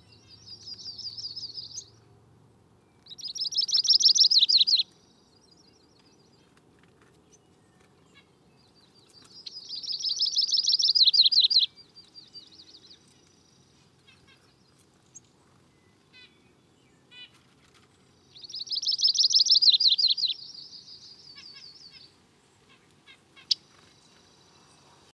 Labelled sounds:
Myrtle Warbler (Setophaga coronata)
- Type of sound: song